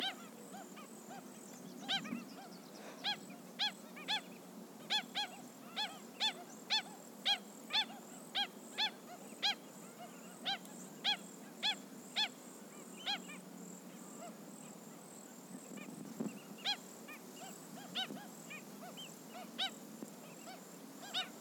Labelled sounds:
Pied Stilt (Himantopus leucocephalus)
- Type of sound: call
- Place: Thomsons Lake Nature Reserve, Beeliar, City of Cockburn, Western Australia, Australia
- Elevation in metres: 10
- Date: 2023-02-26 10:00
- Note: High-pass filter run in Audacity (200Hz;48dB roll-off)